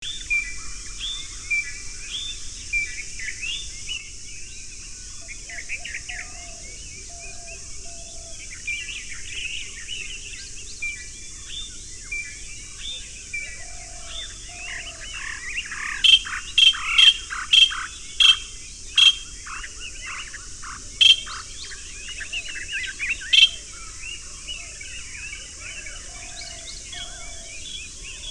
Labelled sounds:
Greater Racket-tailed Drongo (Dicrurus paradiseus)
- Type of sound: call
- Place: Bondla Wildlife Sanctuary, North Goa, Goa, India
- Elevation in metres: 320
- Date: 2010-04-30 07:05